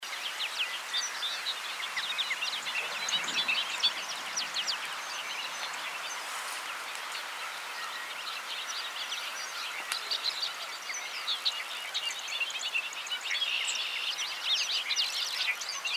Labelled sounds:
Bobolink (Dolichonyx oryzivorus)
- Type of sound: song
- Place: United States Middle Creek WMA, Lancaster Co., PA, United States
- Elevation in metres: 130
- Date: 2012-05-10 10:55